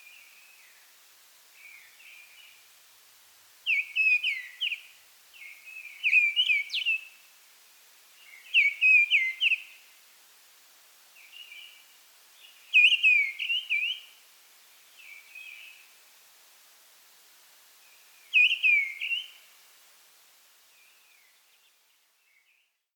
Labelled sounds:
Mistle Thrush (Turdus viscivorus)
- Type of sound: song